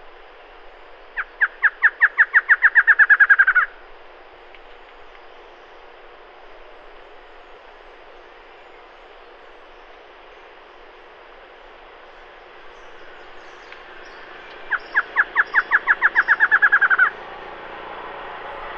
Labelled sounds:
Bar-crested Antshrike (Thamnophilus multistriatus)
- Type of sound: song